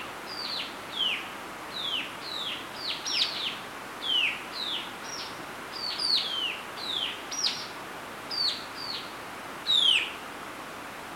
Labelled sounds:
White-capped Tanager (Sericossypha albocristata)
- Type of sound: call